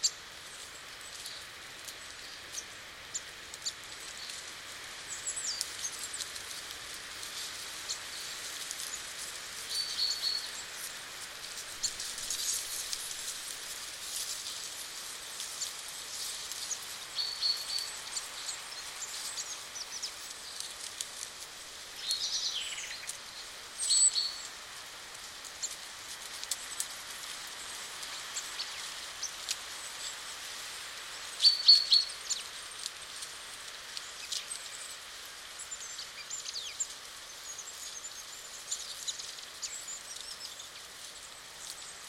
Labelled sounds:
Goldcrest (Regulus regulus)
- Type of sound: subsong